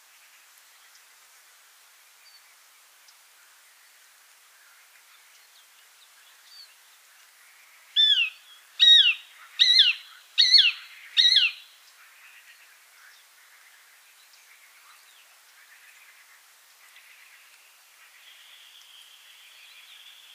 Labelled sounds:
Shikra (Accipiter badius)
- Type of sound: call